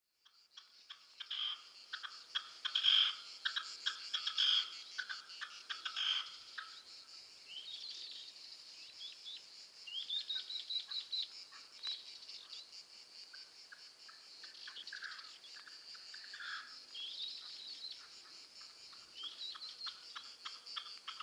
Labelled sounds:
Red-legged Partridge (Alectoris rufa)
- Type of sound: alarm call, begging call
- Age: adult, juvenile
- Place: Arrondissement de Calvi (near Palasca), Haute-Corse, Corse, France
- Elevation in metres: 40
- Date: 2021-06-22 14:30